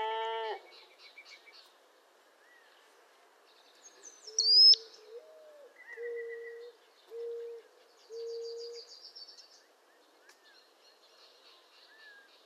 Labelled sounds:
Brown-headed Cowbird (Molothrus ater)